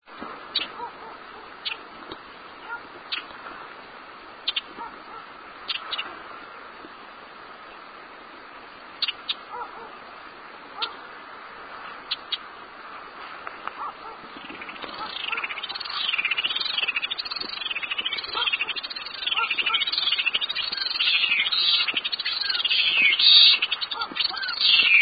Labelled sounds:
Apolinar's Wren (Cistothorus apolinari)
- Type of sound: song
- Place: Parque Natural Nacional Pisba, Boyaca, Colombia
- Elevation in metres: 3563
- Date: 2008-12-28 6:00